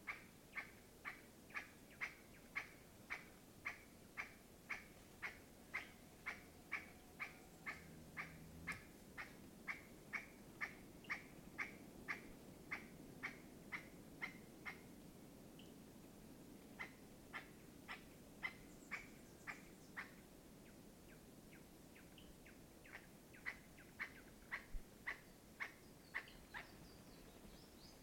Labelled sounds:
White-throated Toucanet (Aulacorhynchus albivitta)
- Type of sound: song